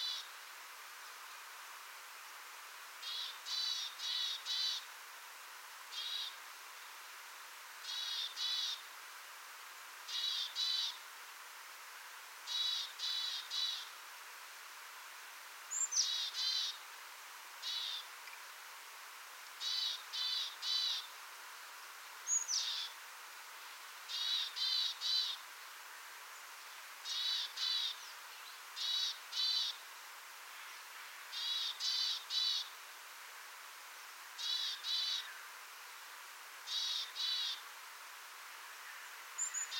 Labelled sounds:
Willow Tit (Poecile montanus)
- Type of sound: call